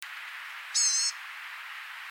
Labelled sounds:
Blue-grey Gnatcatcher (Polioptila caerulea)
- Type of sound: call
- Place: Slough Trail, 92nd-Glass Plant Rd, Portland, Multnomah County, Oregon, United States
- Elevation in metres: 10
- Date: 2019-01-04 13:59